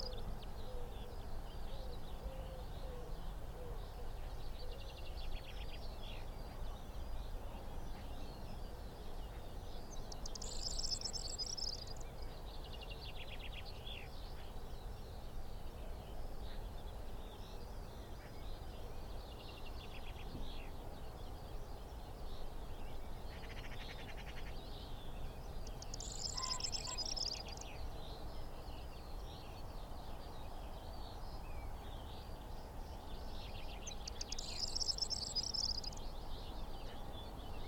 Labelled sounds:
Corn Bunting (Emberiza calandra)
- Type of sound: song